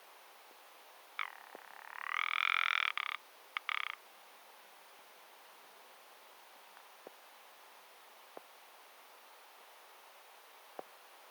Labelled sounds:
Rock Ptarmigan (Lagopus muta)
- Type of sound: call, song
- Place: La Vanoise National Park (near Termignon), Savoie, Rhone-Alpes, France
- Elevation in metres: 2100
- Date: 2021-08-01 09:00